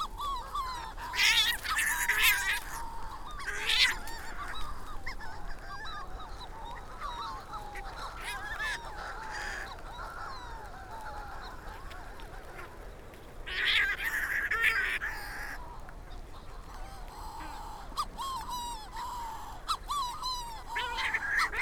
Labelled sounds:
Manx Shearwater (Puffinus puffinus)
- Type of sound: call